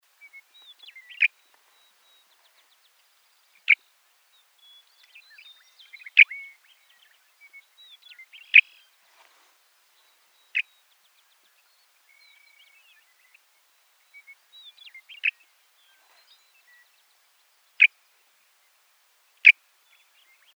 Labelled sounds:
Western Meadowlark (Sturnella neglecta)
- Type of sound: call
- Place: Grasslands National Park of Canada (near Val Marie), Division No. 4, Saskatchewan, Canada
- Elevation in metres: 800
- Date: 2014-06-06 20:21